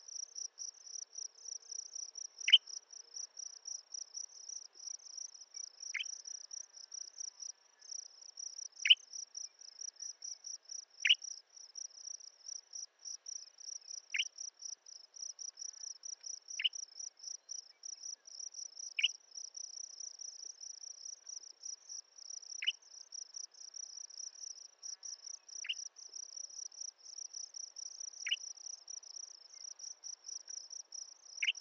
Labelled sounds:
Western Meadowlark (Sturnella neglecta)
- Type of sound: call